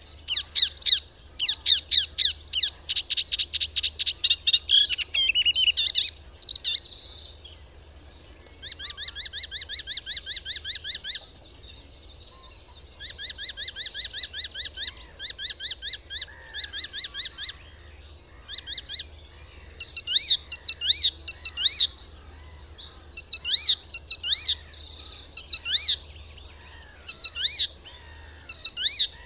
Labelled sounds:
Icterine Warbler (Hippolais icterina)
- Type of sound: song